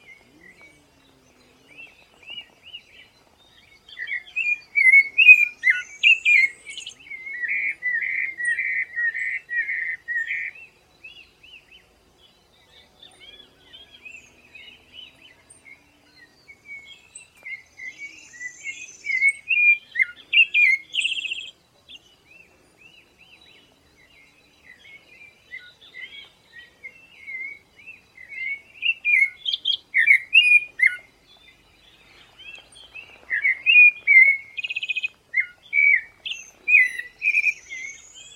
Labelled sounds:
Rufous-bellied Thrush (Turdus rufiventris)
- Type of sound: song